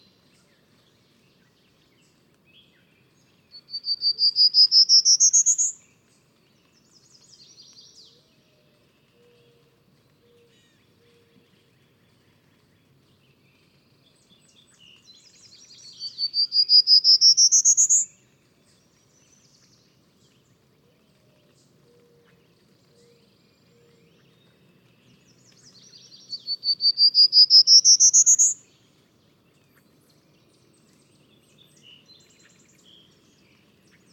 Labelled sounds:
Prairie Warbler (Setophaga discolor)
- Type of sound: song
- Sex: male
- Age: adult
- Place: Lancy Brook Wetlands Brookline / Mason, Hillsborough County, New Hampshire, United States
- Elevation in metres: 110
- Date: 2021-06-09 06:00